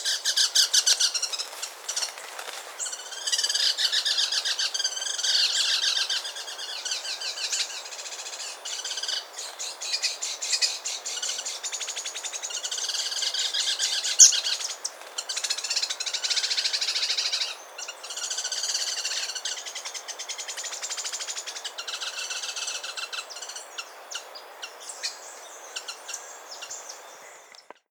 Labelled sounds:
Grass-green Tanager (Chlorornis riefferii)
- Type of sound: call, song
- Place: Reserva Forestal el Palmar - Casa, Corregimiento de Juntas, Ibagué, Tolima, Colombia
- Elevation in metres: 2100
- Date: 2020-08-26 09:30